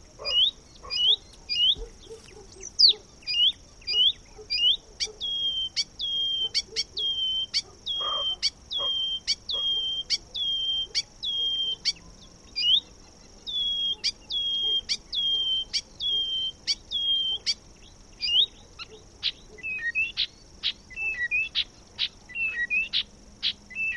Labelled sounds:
Blyth's Reed Warbler (Acrocephalus dumetorum)
- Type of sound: song